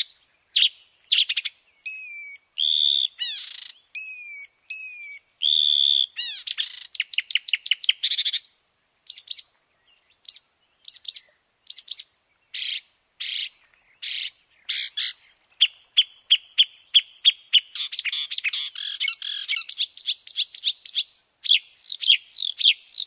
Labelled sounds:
Marsh Warbler (Acrocephalus palustris)